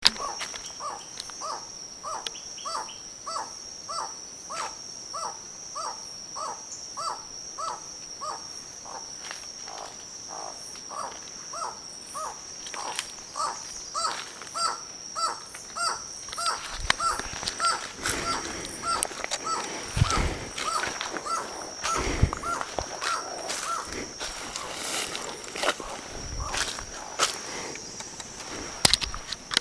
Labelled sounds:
Crimson-rumped Toucanet (Aulacorhynchus haematopygus)
- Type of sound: song
- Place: Las Tangaras, Choco, Colombia
- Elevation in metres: 1700
- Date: 2015-12-23 15:00